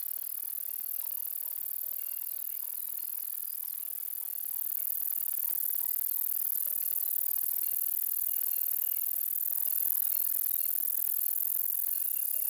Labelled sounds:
Large Saw-tailed Bush-cricket (Polysarcus denticauda)
- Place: Sarcenas, Isère, Rhône-Alpes, France
- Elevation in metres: 1100
- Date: 2016-07-01 10:00